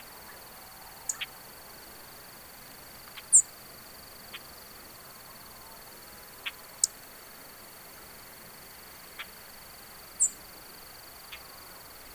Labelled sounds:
Savannah Sparrow (Passerculus sandwichensis)
- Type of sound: call